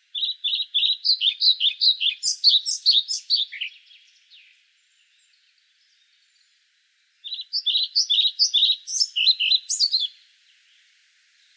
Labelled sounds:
European Pied Flycatcher (Ficedula hypoleuca)
- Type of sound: song